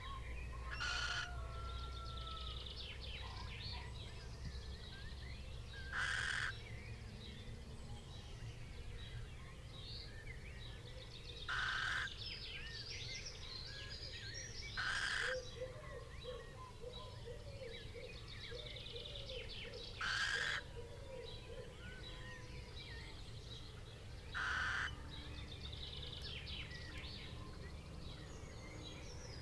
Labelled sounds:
Little Owl (Athene noctua)
- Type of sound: call